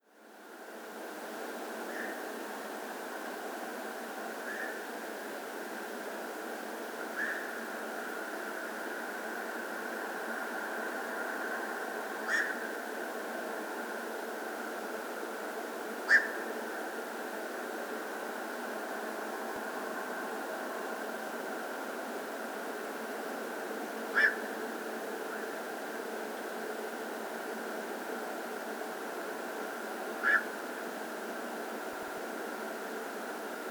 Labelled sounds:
Black-crowned Night Heron (Nycticorax nycticorax)
- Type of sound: flight call
- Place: Tychy Hetmańska (near Tychy), Tychy, śląskie, Poland
- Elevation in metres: 260
- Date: 2019-06-02 23:04
- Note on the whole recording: Nocturnal recording in the city, high pass filter 400 Hz 36 dB, ZOOM H1